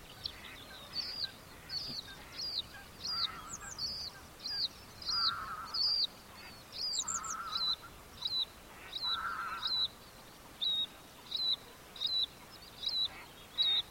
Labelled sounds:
Asian Short-toed Lark (Alaudala cheleensis)
- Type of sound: song